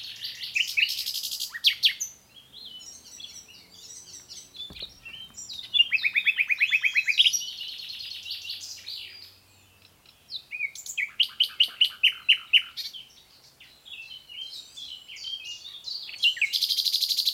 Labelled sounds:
Common Nightingale (Luscinia megarhynchos)
- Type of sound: song